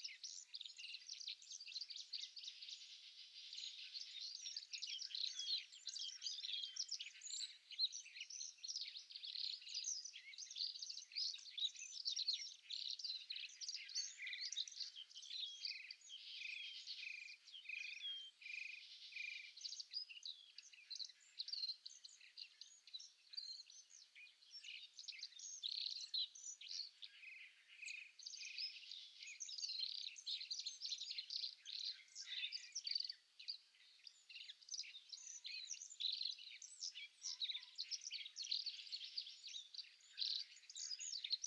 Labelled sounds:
Black-faced Bunting (Emberiza spodocephala)
- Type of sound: subsong